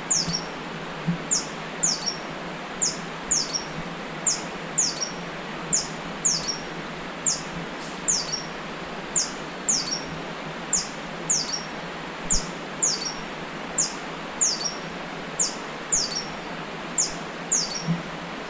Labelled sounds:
Scale-throated Hermit (Phaethornis eurynome)
- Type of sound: song